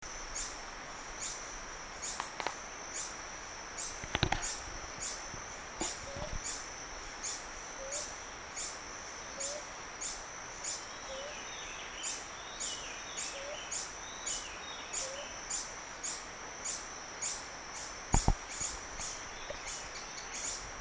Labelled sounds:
Long-billed Hermit (Phaethornis longirostris)
- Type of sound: song
- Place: Rio Santiago Nature Resort, Masica, Departamento de Atlántida, Honduras
- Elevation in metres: 120
- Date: 2018-03-08 08:30